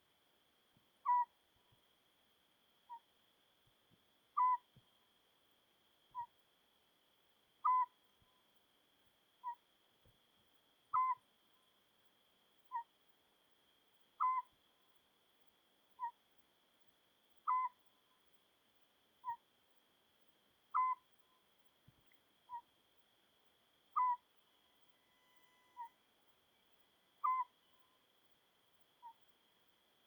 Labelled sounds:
Cyprus Scops Owl (Otus cyprius)
- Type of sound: song
- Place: Armou, Paphos, Cyprus
- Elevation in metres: 380
- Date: 2022-07-09 21:00